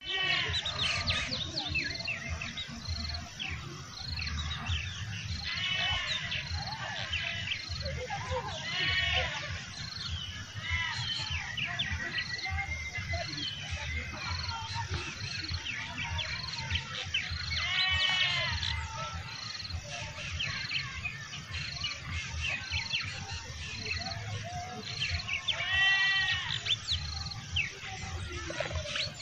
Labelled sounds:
Pale Flycatcher (Melaenornis pallidus)
- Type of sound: song
- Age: adult
- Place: Mandegee farm, oloitoktok, Kenya
- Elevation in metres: 1500
- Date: 2020-11-04 18:24
- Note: bird calling on a fence